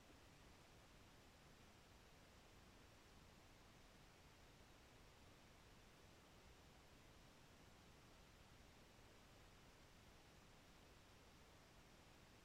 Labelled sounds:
Elliot's Storm Petrel (Oceanites gracilis)
- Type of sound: song